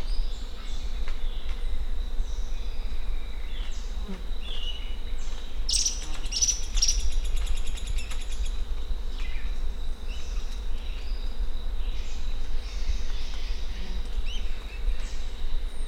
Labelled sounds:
Ochre-breasted Foliage-gleaner (Anabacerthia lichtensteini)
- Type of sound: song